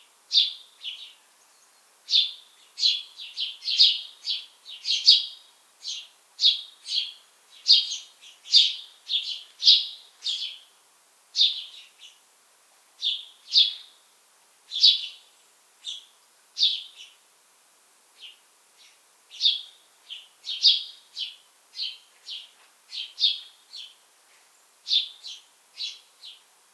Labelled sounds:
House Sparrow (Passer domesticus)
- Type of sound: song